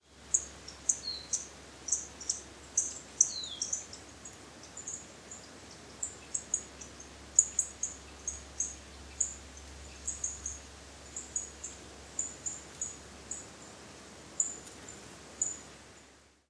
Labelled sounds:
Rustic Bunting (Emberiza rustica)
- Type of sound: call
- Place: Sönnerstgrundet, Umeå, Västerbottens län, Sweden
- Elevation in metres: 0
- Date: 2022-09-01 06:00